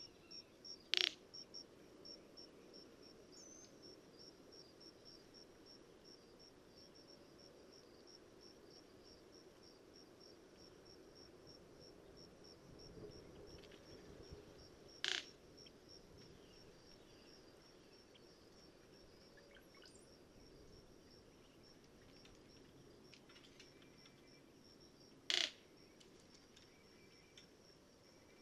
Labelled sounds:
Greater Roadrunner (Geococcyx californianus)
- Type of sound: bill rattle